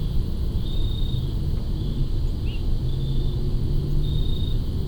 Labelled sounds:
Rose-breasted Grosbeak (Pheucticus ludovicianus)
- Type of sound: nocturnal flight call
- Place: Elkins Park, PA, United States
- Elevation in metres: 60
- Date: 2023-09-21 03:15